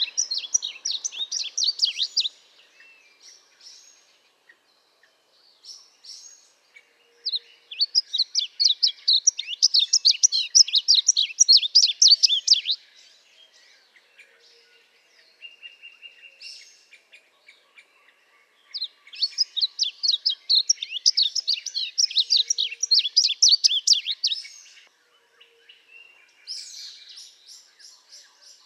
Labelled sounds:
Varied Bunting (Passerina versicolor)
- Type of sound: song